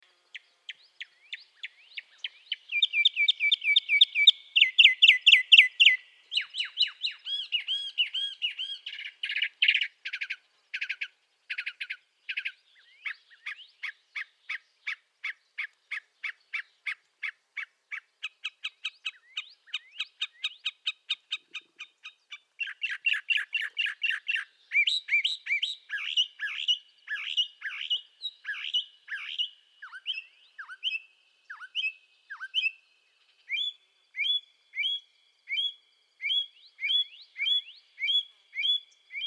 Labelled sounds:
Northern Mockingbird (Mimus polyglottos)
- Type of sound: imitation, song
- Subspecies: polyglottos
- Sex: male
- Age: adult
- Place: Round Valley, Chiricahua Mountains, Cochise Co., Arizona, United States
- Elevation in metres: 1300
- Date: 2022-07-26 07:15
- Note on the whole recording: changing perches often, singing in level flight songs between distant perches, also at least 6 jump songs; real birds in the background incl. N Cardinal, Pyrrhuloxia, Mourning Dove, Bell's Vireo, Cactus Wren, Common Ground-Dove; imitations incl. Ash-throated and Brown-crested Flycatchers, ? Bell's Vireo, Curve-billed Thrasher, ? Scaled Quail; cont., with at least four more long, level flight songs and 10+ jump songs; a long level flights song right at the end; from exposed perches on dead branches of 3 -6 m taller vegetation along the wash; intervals shortened at 4:06 by 45 seconds and 10:29 by 20 seconds to remove partial annotations